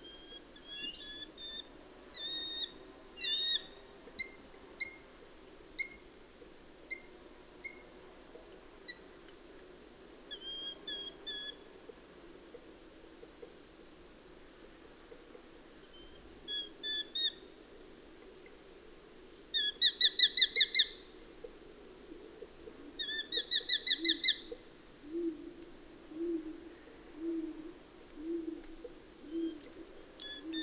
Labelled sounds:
Eurasian Hobby (Falco subbuteo)
- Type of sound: song